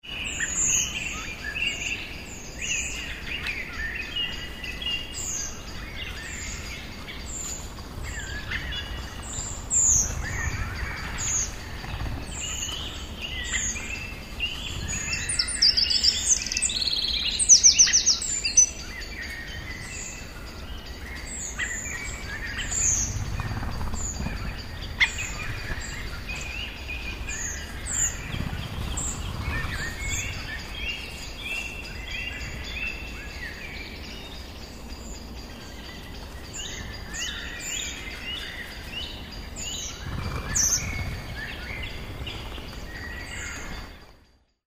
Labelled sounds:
Redwing (Turdus iliacus)
- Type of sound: flight call, nocturnal flight call, wings
- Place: Gmina Leszno (near Leszno), Powiat warszawski zachodni, mazowieckie, Poland
- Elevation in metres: 90
- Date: 2020-03-21 06:00